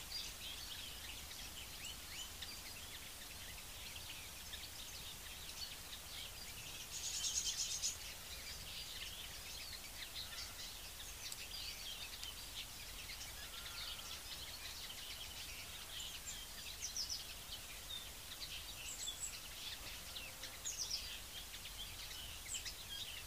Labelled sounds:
Common Linnet (Linaria cannabina)